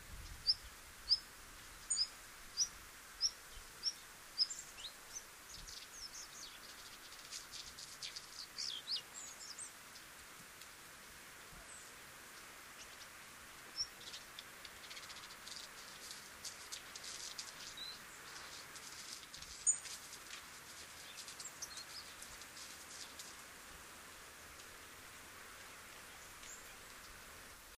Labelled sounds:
Black Redstart (Phoenicurus ochruros)